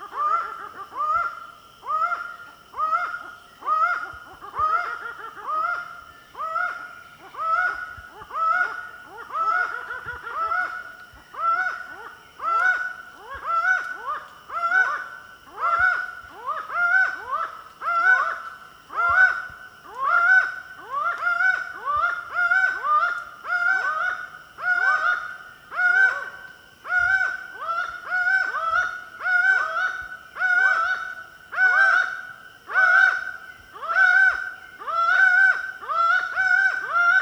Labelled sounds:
Laughing Falcon (Herpetotheres cachinnans)
- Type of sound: song